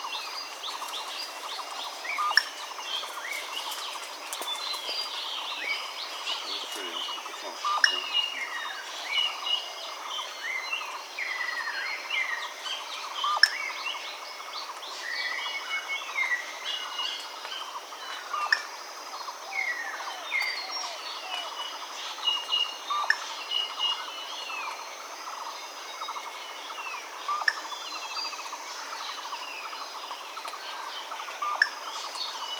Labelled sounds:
Collared Treepie (Dendrocitta frontalis)
- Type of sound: call